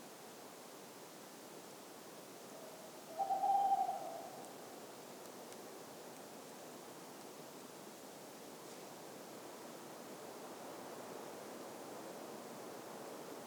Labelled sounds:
Tawny Owl (Strix aluco)
- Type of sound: song